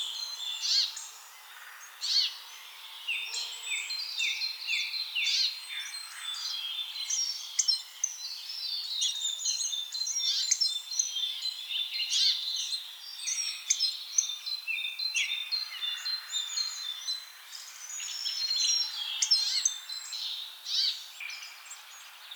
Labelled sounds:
Hawfinch (Coccothraustes coccothraustes)